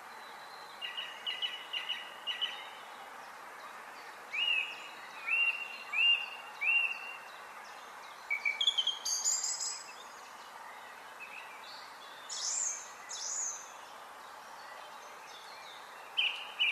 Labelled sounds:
Song Thrush (Turdus philomelos)
- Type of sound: song